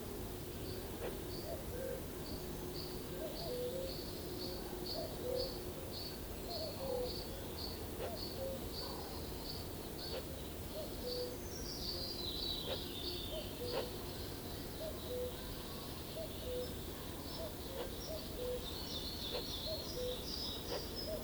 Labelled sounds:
Common Cuckoo (Cuculus canorus)
- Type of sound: song